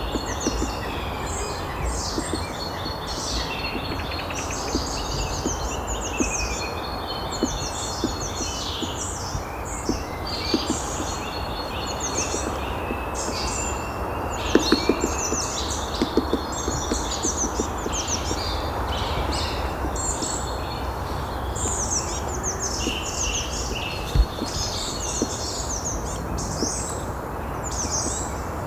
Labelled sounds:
Great Spotted Woodpecker (Dendrocopos major)
- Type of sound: hacken nach nahrung